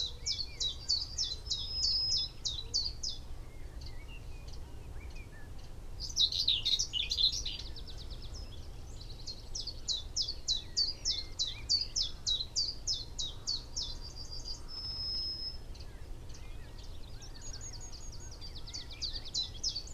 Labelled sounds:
Common Chiffchaff (Phylloscopus collybita)